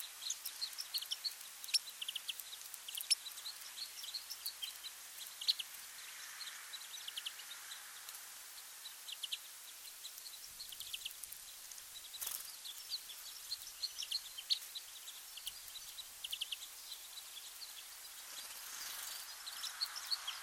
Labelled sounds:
European Greenfinch (Chloris chloris)
- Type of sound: call